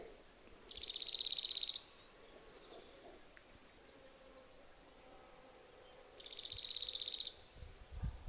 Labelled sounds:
Cirl Bunting (Emberiza cirlus)
- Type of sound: song
- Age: adult
- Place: Alt Camp (near Querol), Tarragona, Catalonia, Spain
- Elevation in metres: 460
- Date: 2023-03-23 09:00